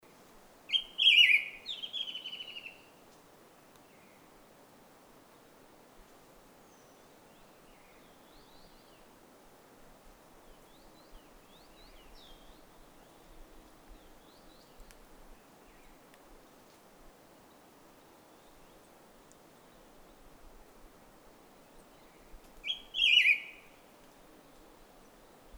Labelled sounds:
White-whiskered Laughingthrush (Trochalopteron morrisonianum)
- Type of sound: duet, song
- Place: Alishan Township, Chiayi County, Taiwan
- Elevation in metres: 2900
- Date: 2012-06-27 09:30
- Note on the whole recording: The first sound was a duet by a pair (male song first followed by female song). All later songs were male songs